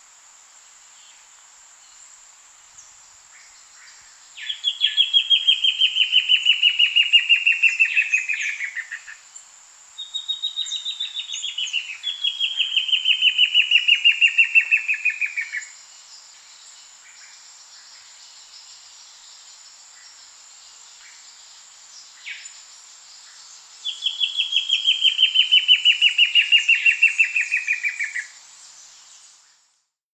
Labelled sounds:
Ash-breasted Antbird (Myrmoborus lugubris)
- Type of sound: song